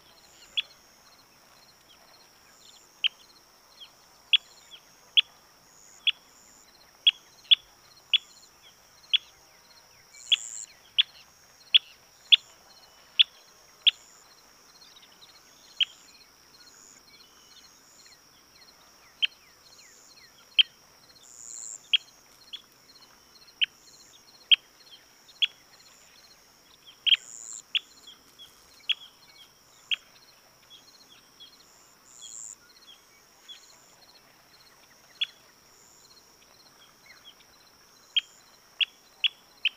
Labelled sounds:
Wilson's Plover (Charadrius wilsonia)
- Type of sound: call